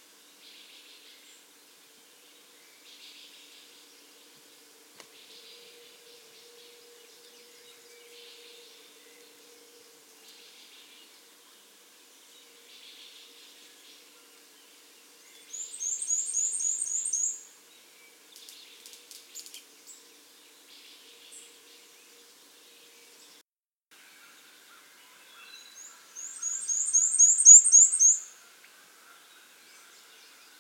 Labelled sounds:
Black-and-white Warbler (Mniotilta varia)
- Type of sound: song